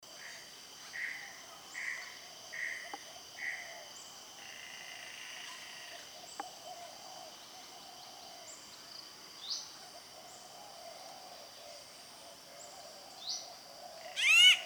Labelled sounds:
Racket-tailed Treepie (Crypsirina temia)
- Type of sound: call
- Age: adult
- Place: Tambon Ploi Waen, Amphoe Tha Mai, Chang Wat Chanthaburi, Thailand
- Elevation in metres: 80
- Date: 2019-08-21 09:00